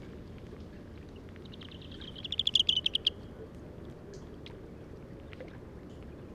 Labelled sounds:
Lesser Sand Plover (Charadrius mongolus)
- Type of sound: call
- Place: Khorr Kalba, Sharjah, United Arab Emirates
- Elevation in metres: 0
- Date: 2022-10-27 16:00